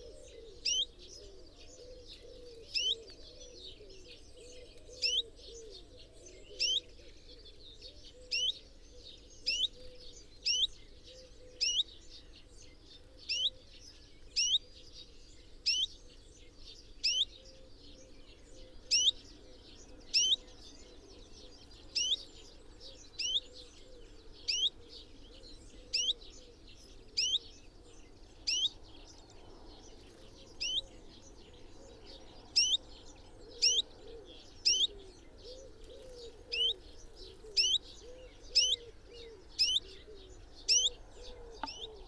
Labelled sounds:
Common Chiffchaff (Phylloscopus collybita)
- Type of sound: call